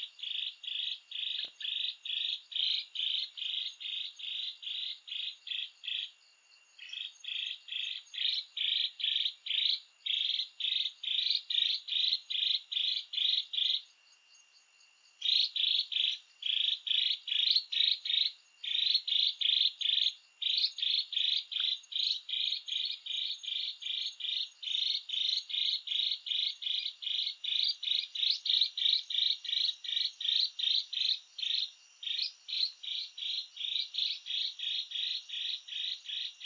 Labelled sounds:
Buff-breasted Babbler (Pellorneum tickelli)
- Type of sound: call